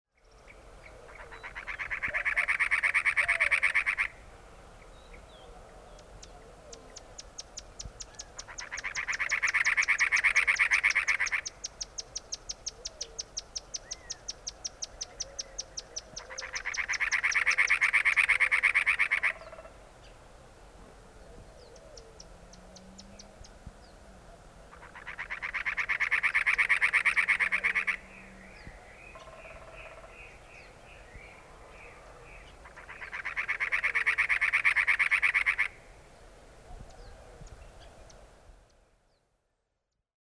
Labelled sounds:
Cactus Wren (Campylorhynchus brunneicapillus)
- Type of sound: song
- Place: Gilbert Ray Campground, Pima County, Arizona, United States
- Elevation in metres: 800
- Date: 2016-05-30 05:32
- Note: Singing from atop a saguaro